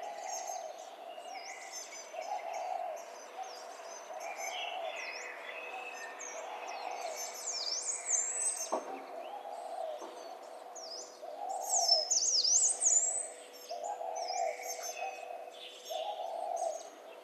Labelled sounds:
Yellow-browed Warbler (Phylloscopus inornatus)